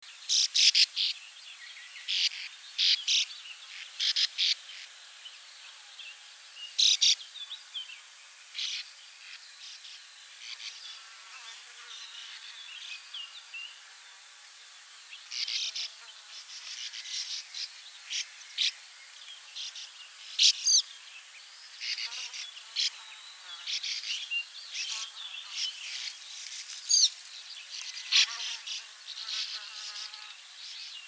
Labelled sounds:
Sand Martin (Riparia riparia)
- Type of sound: alarm call, flight call
- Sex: female, male
- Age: adult
- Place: Kiesgrube Thaining N, Landsberg am Lech, Oberbayern, Bayern, Germany
- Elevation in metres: 700
- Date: 2020-07-12 10:01
- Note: a warm and sunny day in a gravel pit. There since few years exists a new large part, where the quarrying of gravel goes on. In its North-West edge this year first Riparia riaparia is breeding (and even a pair of Charadrius dubius) , I counted 35 breeding caves. Here and overthe nearby watersurface the birds are always to see and hear. And at this day a lot of insects too